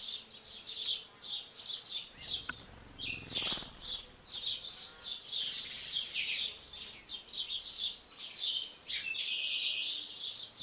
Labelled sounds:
House Sparrow (Passer domesticus)